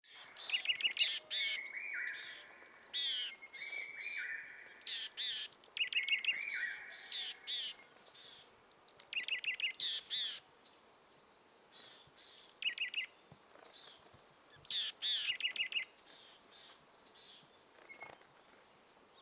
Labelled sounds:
Willow Tit (Poecile montanus)
- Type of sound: alarm call, call
- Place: Da'anshan, Beijing, Beijing Shi, China
- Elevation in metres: 1000
- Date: 2020-06-01 07:00